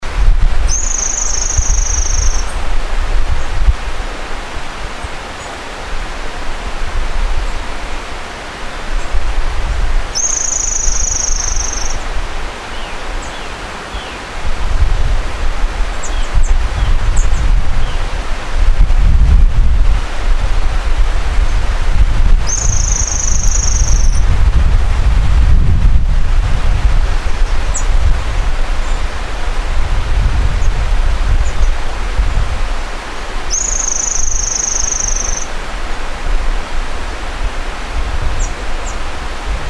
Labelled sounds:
White-sided Flowerpiercer (Diglossa albilatera)
- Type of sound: song
- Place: Reserva Natural Mesenia - Paramillo, Colombia
- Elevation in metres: 2100
- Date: 2012-02-16 06:22